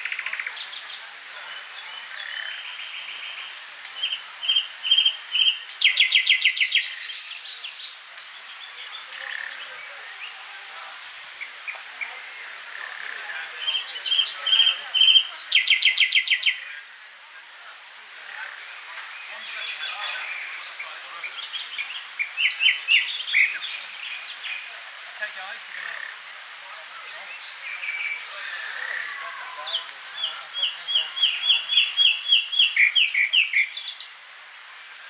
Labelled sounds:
Common Nightingale (Luscinia megarhynchos)
- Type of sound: song